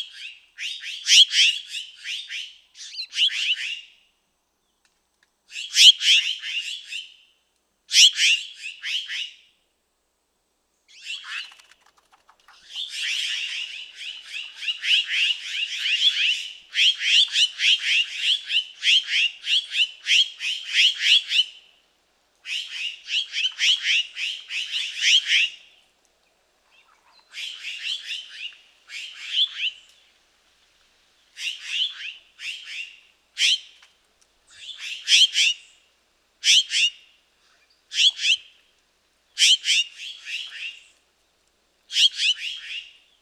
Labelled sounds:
Transvolcanic Jay (Aphelocoma ultramarina)
- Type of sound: call